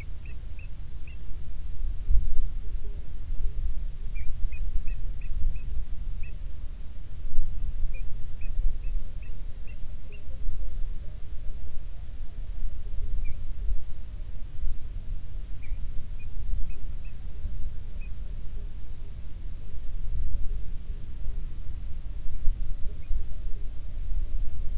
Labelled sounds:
Eurasian Dotterel (Charadrius morinellus)